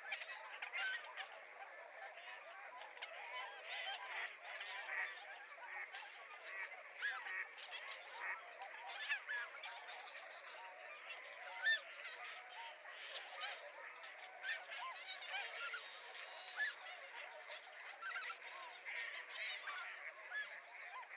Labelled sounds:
Tundra Swan (Cygnus columbianus)
- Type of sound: call